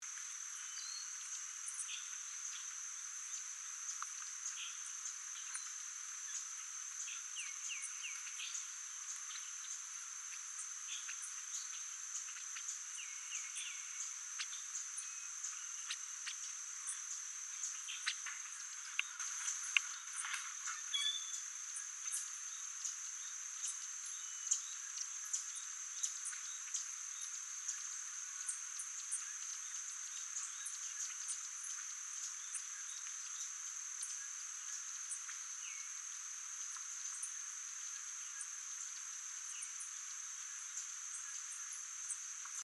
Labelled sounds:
Palm Warbler (Setophaga palmarum)
- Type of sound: call
- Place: Vinales Valley National Park, Viñales, Pinar del Río, Cuba
- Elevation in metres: 130
- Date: 2014-12-20 09:30
- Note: Location approximate, but somewhere in the Vinales Valley National Park. Habitat farmland and mixed small/scrubby bushes and trees, surrounded by limestone hills/cliffs/outcrops. Calls of small flock of Palm Warblers moving between bushes and ground. Recording filtered to remove very high and very low frequency sounds, and middle of original recording removed due to appearance of group of loud people (join is at approximately 0:19)